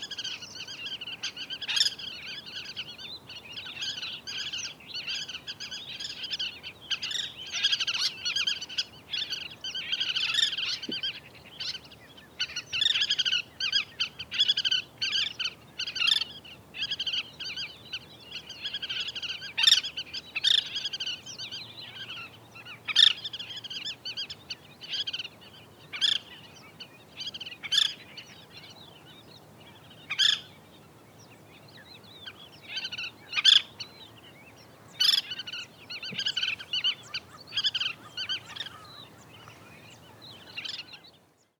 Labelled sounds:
Collared Pratincole (Glareola pratincola)
- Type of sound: flight call